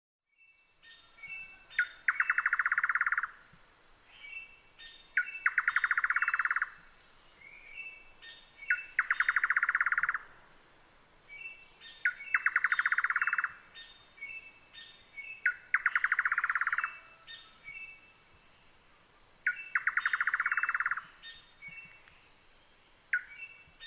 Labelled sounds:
Madagascar Nightjar (Caprimulgus madagascariensis)
- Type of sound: song
- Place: Andasibe-Mantadia National Park, Toamasina, Madagascar
- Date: 2012-10-25 05:00